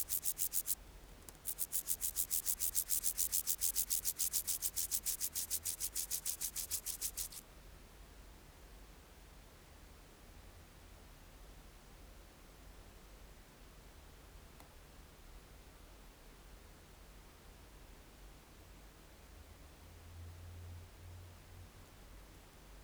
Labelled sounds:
Reissinger's Grasshopper (Chorthippus reissingeri)
- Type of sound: calling song